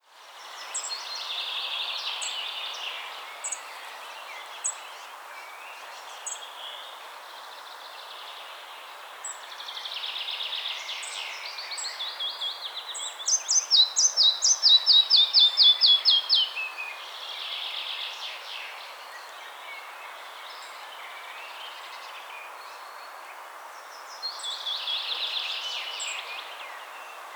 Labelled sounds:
Red-breasted Flycatcher (Ficedula parva)
- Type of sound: song
- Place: Vartiokylänlahti, Helsinki, Uusimaa, Finland
- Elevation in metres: 10
- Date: 2020-05-20 10:30